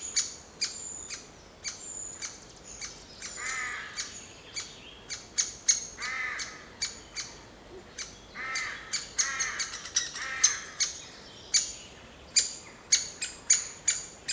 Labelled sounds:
Great Spotted Woodpecker (Dendrocopos major)